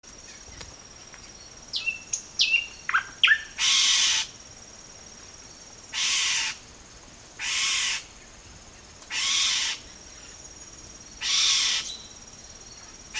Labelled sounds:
Thrush Nightingale (Luscinia luscinia)
- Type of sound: alarm call, call, subsong
- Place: Abchasia, Pizunda, Georgia
- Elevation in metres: 80
- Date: 2014-08-21 06:30